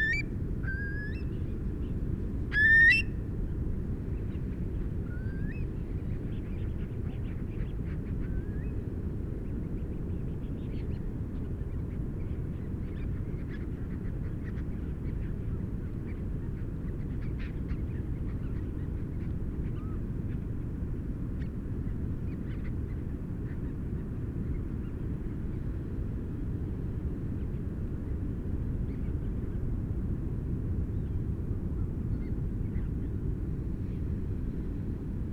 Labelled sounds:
Eurasian Curlew (Numenius arquata)